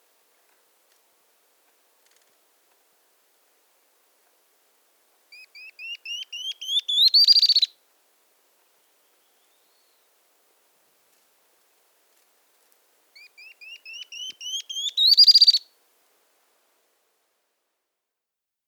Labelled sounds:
Perija Thistletail (Asthenes perijana)
- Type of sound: song